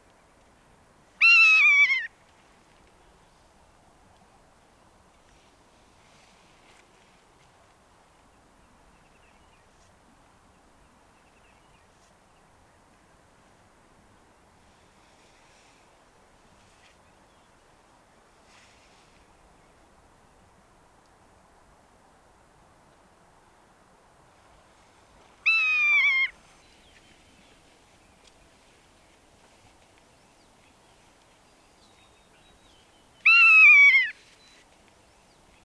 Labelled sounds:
Rough-legged Buzzard (Buteo lagopus)
- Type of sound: call